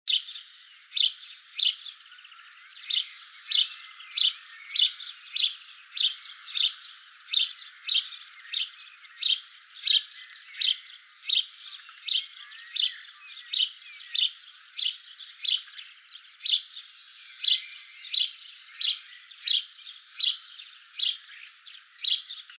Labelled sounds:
House Sparrow (Passer domesticus)
- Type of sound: song
- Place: Gedser, Danmarksgade, Denmark
- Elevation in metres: 8
- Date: 2017-04-29 07:04
- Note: Audition trim function used to cut away low frequency noise (traffic)